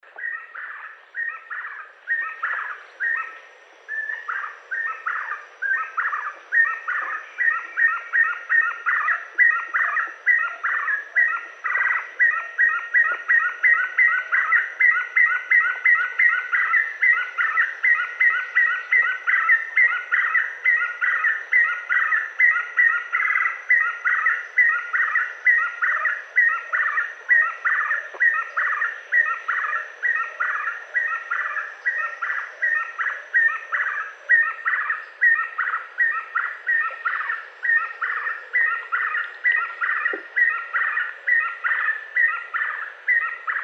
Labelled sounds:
Black-fronted Nunbird (Monasa nigrifrons)
- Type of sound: song
- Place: R’o Yanayacu area near Muyuna lodge, Loreto, Peru
- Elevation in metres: 90
- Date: 2015-05-26 15:30